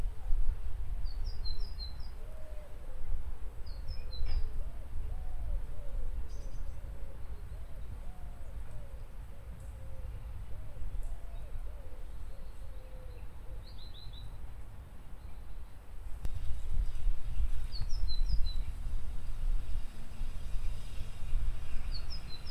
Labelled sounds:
Great Tit (Parus major)
- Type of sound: call, song
- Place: Baix Camp (near Cambrils), Tarragona, Catalunya, Spain
- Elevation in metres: 0
- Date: 2020-08-03 09:00
- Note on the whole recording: sunny; not very windy; noise reduction; shortened intervals; possibly same specimen as XC580819